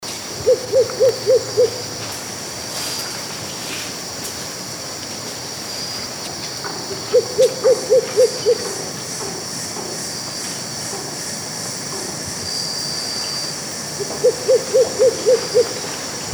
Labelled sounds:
Oberholser's Fruit Dove (Ptilinopus gularis)
- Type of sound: song
- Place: Toraut, Sulawesi, Indonesia
- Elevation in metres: 240
- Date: 2014-10-14 15:24